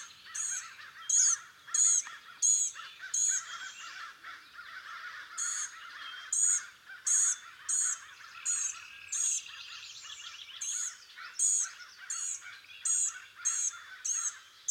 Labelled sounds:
Blue-grey Gnatcatcher (Polioptila caerulea)
- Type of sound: call